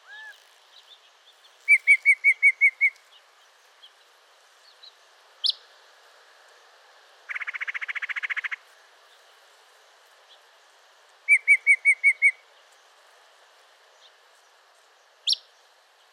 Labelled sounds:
Yellow-breasted Chat (Icteria virens)
- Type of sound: song